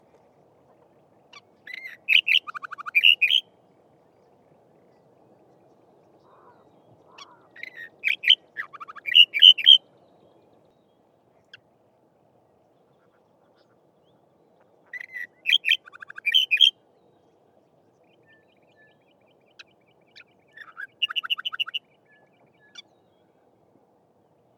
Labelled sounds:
Lesser Swamp Warbler (Acrocephalus gracilirostris)
- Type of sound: song
- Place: Makana Local Municipality (near Makhanda), Western District, Eastern Cape, South Africa
- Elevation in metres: 600
- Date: 2022-04-22 08:30